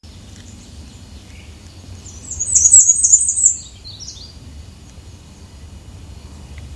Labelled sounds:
Bay-breasted Warbler (Setophaga castanea)
- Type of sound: song
- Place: Kunkletown, Monroe, Pennsylvania, United States
- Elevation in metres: 280
- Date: 2013-05-17 08:18
- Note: This bird was feeding and singing while moving between Red Maple and Black Gum trees at the top of the ridge. Photographed. Weather: 56F, overcast